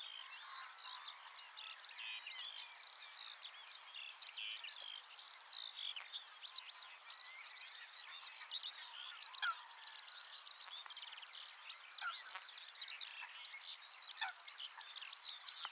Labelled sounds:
Zitting Cisticola (Cisticola juncidis)
- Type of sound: call, song
- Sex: male
- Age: adult
- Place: Arrondissement Sint-Niklaas (near Beveren), Oost-Vlaanderen, Vlaams Gewest, Belgium
- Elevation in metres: 0
- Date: 2023-04-16 08:00
- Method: in the hand
- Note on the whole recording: First part singing from bushes, afterwards calling a few times (barely audible on the recording) second part courtship flight